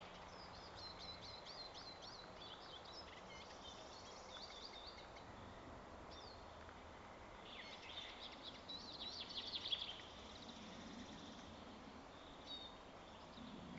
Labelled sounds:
Eurasian Siskin (Spinus spinus)
- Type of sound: call, song
- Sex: male
- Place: Urzhumka, Zvenigovsky District, Mari El Republic, Russian Federation
- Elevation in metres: 60
- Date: 2013-05-09 09:30